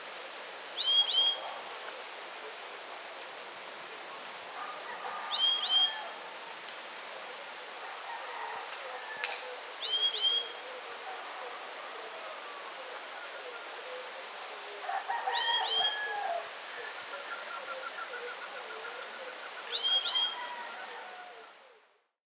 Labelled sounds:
Velvet-fronted Euphonia (Euphonia concinna)
- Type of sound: call
- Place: Mana Dulce, Cundinamarca, Colombia
- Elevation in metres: 380
- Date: 2018-07-21 16:00